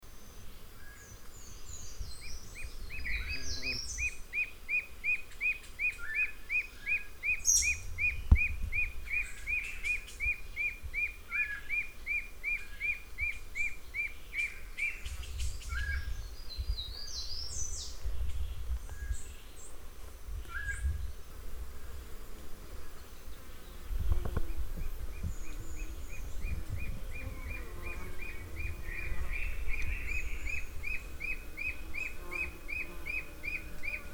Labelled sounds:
Rusty-breasted Nunlet (Nonnula rubecula)
- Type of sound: song
- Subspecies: rubecula
- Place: Forestal Belga (Cruce Caballero), San Pedro, Misiones, Argentina
- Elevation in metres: 420
- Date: 2019-10-19 08:00